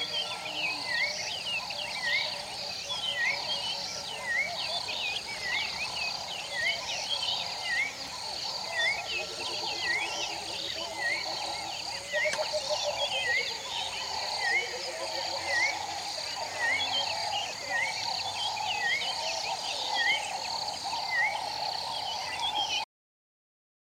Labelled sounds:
Southern Boubou (Laniarius ferrugineus)
- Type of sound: call